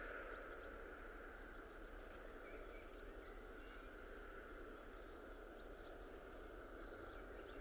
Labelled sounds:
Hawfinch (Coccothraustes coccothraustes)
- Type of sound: flight call
- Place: Hyères, Var, Provence-Alpes-Côte d'Azur, France
- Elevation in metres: 0
- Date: 2017-11-02 07:30